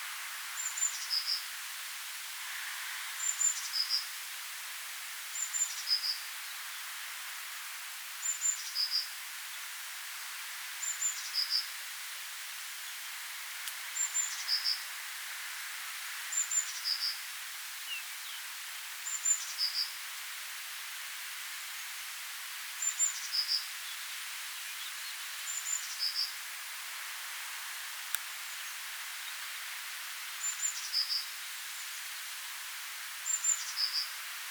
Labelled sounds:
Eurasian Blue Tit (Cyanistes caeruleus)
- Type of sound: song